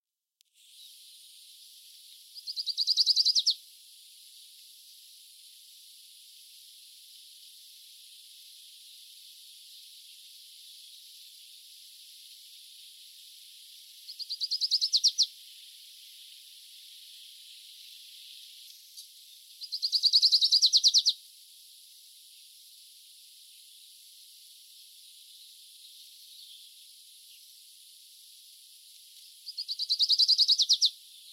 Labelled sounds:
Lucy's Warbler (Leiothlypis luciae)
- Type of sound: song
- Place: Cottonwood Campground, Big Bend NP, Brewster Co, TX, United States
- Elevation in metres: 650
- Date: 2002-05-08 08:00